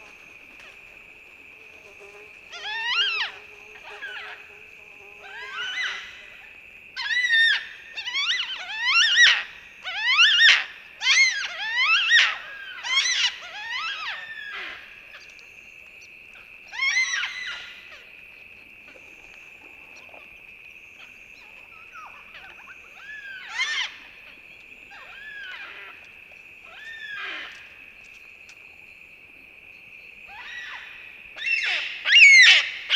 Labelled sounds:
Yellow-tailed Black Cockatoo (Zanda funerea)
- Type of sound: call